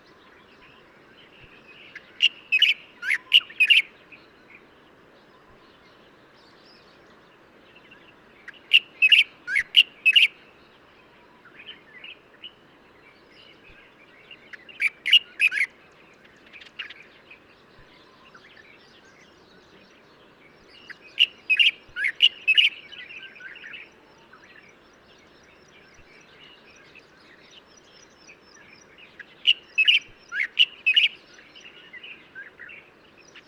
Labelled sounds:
Light-vented Bulbul (Pycnonotus sinensis)